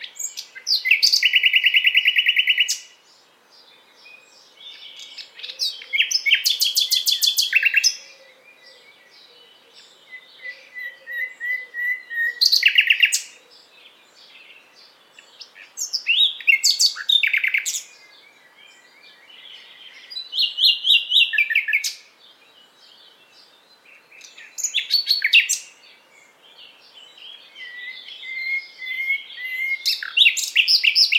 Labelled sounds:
Common Nightingale (Luscinia megarhynchos)
- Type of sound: song